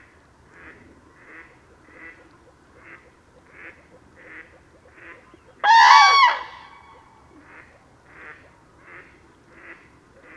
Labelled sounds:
Common Crane (Grus grus)